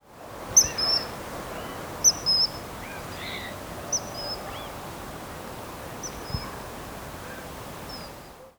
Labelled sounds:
Common Kingfisher (Alcedo atthis)
- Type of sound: flight call
- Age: adult
- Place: Luz de Tavira (near Moncarapacho), Tavira, Faro District, Portugal
- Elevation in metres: 0
- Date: 2023-07-04 21:00